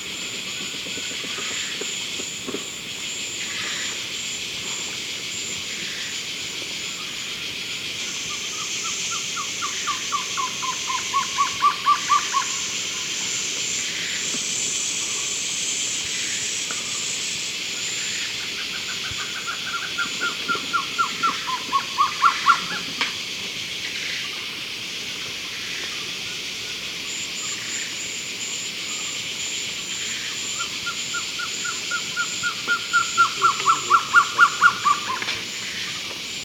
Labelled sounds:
Blue-crowned Trogon (Trogon curucui)
- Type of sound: duet